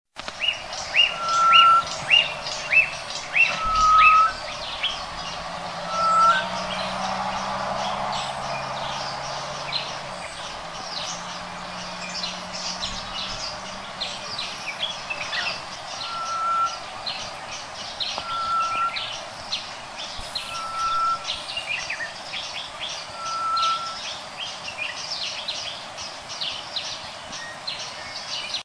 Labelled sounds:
Grey-headed Bushshrike (Malaconotus blanchoti)
- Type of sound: song
- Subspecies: hypopyrrhus
- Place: Olifants Camp, Kruger National Park, South Africa
- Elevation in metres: 240
- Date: 2004-03-15
- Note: Un individuo posado en un árbol a baja altura